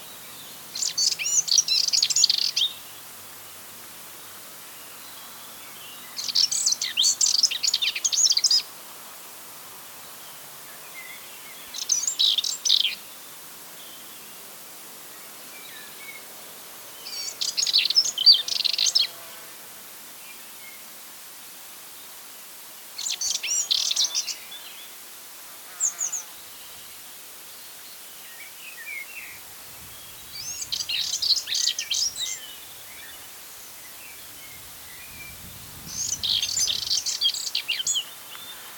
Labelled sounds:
Moltoni's Warbler (Curruca subalpina)
- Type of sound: song
- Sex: male
- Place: Near Dorgali, Sardinia, Italy
- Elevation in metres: 700
- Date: 2022-06-18 08:30